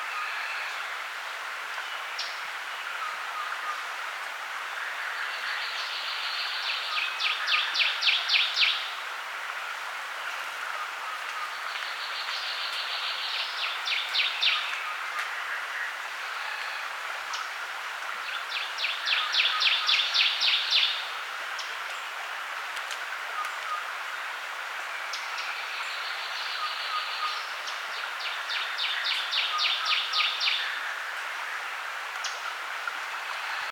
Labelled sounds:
Evergreen Forest Warbler (Bradypterus lopezi)
- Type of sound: song